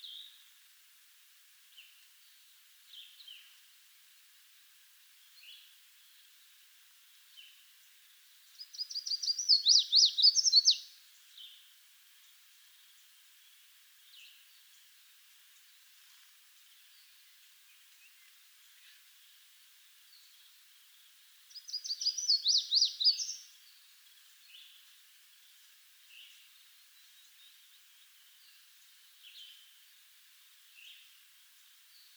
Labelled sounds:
Red-faced Warbler (Cardellina rubrifrons)
- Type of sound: song